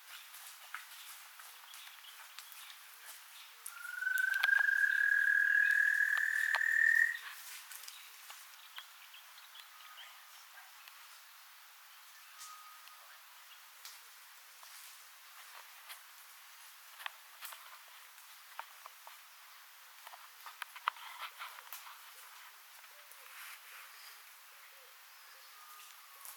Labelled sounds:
Scaly-throated Honeyguide (Indicator variegatus)
- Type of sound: call